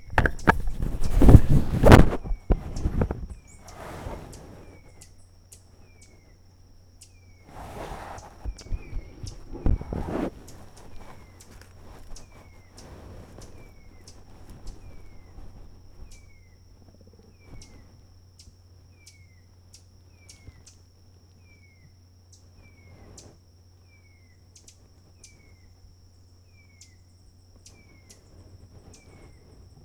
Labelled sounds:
Slaty-capped Shrike-Vireo (Vireolanius leucotis)
- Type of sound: song